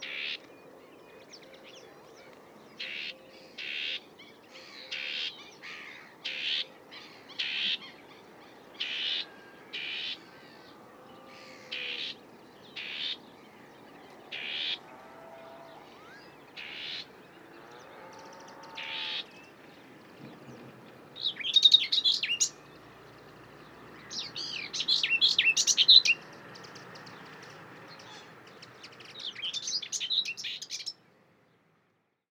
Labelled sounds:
Common Whitethroat (Curruca communis)